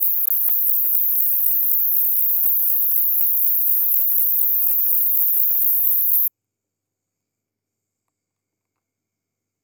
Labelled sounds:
Valentin's Saddle Bush-cricket (Pycnogaster valentini)
- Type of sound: calling song
- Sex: male
- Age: adult
- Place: (Extremadura - Cáceres); Collado del Pozo de la Nieve, 2016-06-27 loc 2, Spain
- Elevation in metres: 1250
- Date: 2016-06-29 01:27
- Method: studio recording
- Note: short